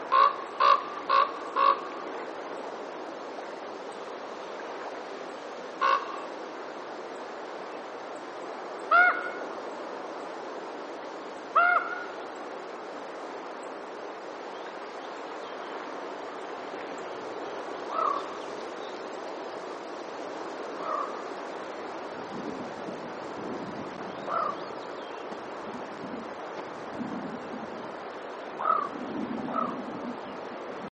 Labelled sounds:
Northern Raven (Corvus corax)
- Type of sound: call